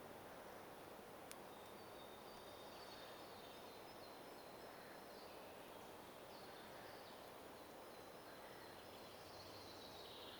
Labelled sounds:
Black Woodpecker (Dryocopus martius)